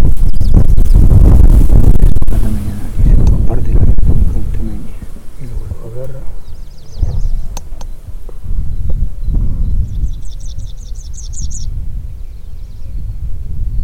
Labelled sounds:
Greater Yellow Finch (Sicalis auriventris)
- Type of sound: song